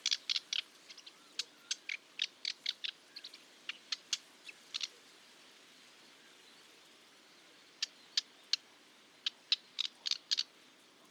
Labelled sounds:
Black-browed Reed Warbler (Acrocephalus bistrigiceps)
- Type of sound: subsong